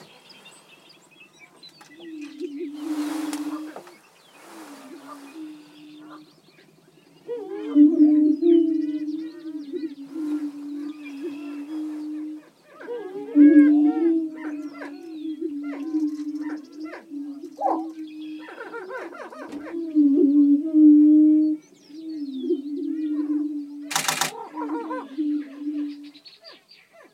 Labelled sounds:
Greater Prairie Chicken (Tympanuchus cupido)
- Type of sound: song